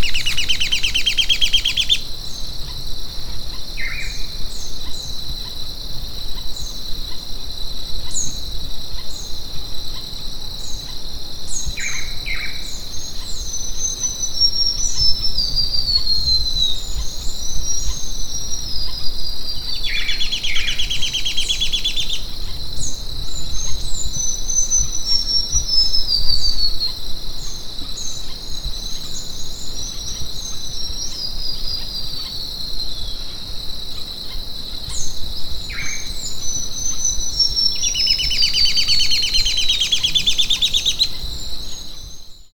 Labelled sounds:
Rufous Gnateater (Conopophaga lineata)
- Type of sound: song